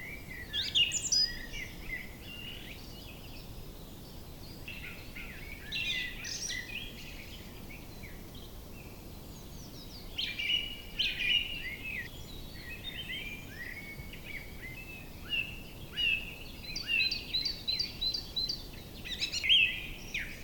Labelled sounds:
Song Thrush (Turdus philomelos)
- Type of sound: song